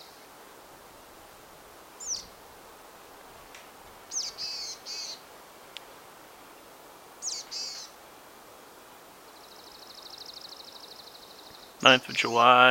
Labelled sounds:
Boreal Chickadee (Poecile hudsonicus)
- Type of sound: call